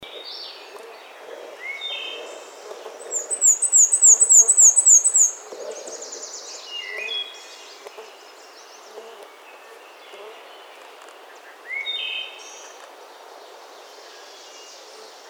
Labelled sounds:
Black-and-white Warbler (Mniotilta varia)
- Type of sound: song
- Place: Sandyston, Sussex County, New Jersey, United States
- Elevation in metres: 130
- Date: 2014-05-15 13:30
- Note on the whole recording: Natural song (a-type song) from a male (same as in XC179832) that was foraging as well as perching still about 5-12 in hickory and dead pines along steep slope amid mostly deciduous forest. Some blackflies landing on mic were annoying